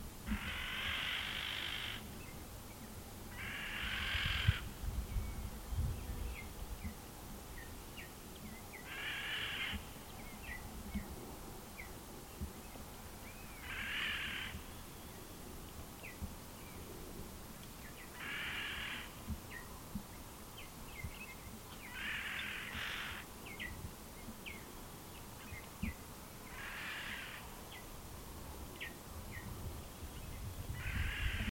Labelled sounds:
Red-winged Starling (Onychognathus morio)
- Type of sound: call
- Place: Grahamstown, Western District, Eastern Cape, South Africa
- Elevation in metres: 480
- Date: 2015-06-14 10:00
- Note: Birds calling from the top of a stone quarry